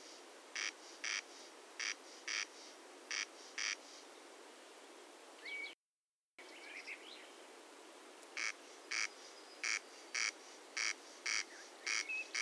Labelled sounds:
Corn Crake (Crex crex)
- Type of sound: song